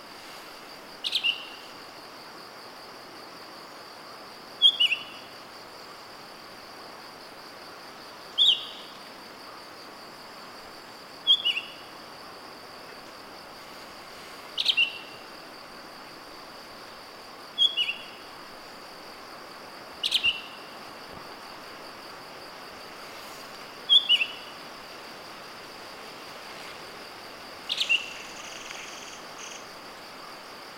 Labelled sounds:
Striated Bulbul (Alcurus striatus)
- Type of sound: song